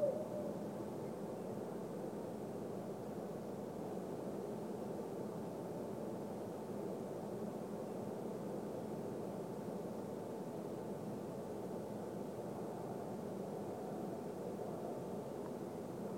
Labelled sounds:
Himalayan Owl (Strix nivicolum)
- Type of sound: song